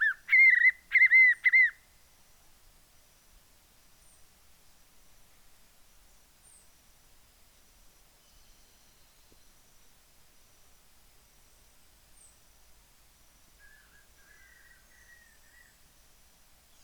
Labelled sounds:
Caatinga Puffbird (Nystalus maculatus)